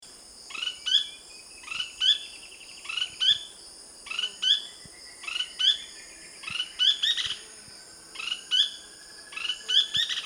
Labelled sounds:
Chestnut-throated Spinetail (Synallaxis cherriei)
- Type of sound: song
- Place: Cristalino Jungle Lodge, MT, Brazil
- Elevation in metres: 260
- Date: 2013-09-15 17:00
- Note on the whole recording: The bird was calling from midstory of Guadua bamboo